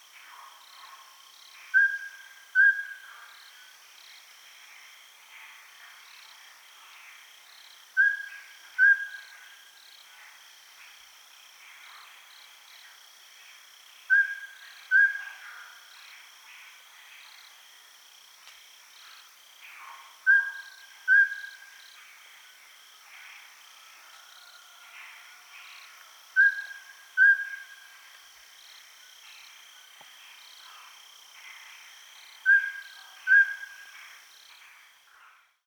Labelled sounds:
Mountain Scops Owl (Otus spilocephalus)
- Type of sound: song